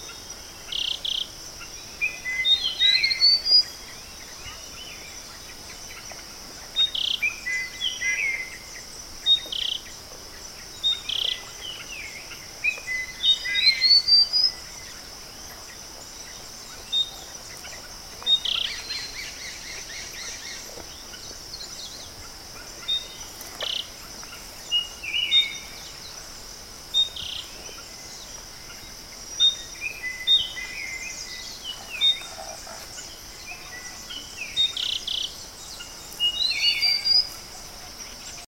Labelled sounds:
Little Pied Flycatcher (Ficedula westermanni)
- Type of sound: song